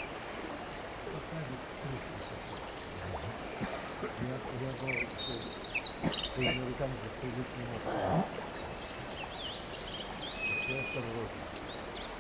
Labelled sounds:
Black-faced Bunting (Emberiza spodocephala)
- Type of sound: song